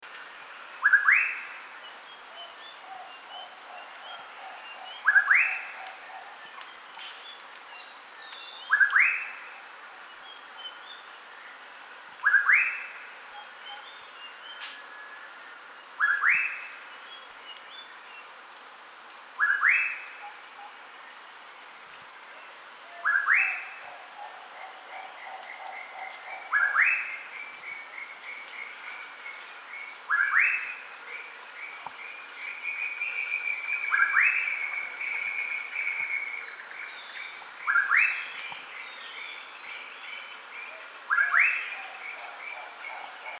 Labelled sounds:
Fülleborn's Boubou (Laniarius fuelleborni)
- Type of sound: song
- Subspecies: usambaricus
- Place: Kilosa, Morogoro Region, Tanzania
- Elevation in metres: 1900
- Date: 2017-10-14 09:40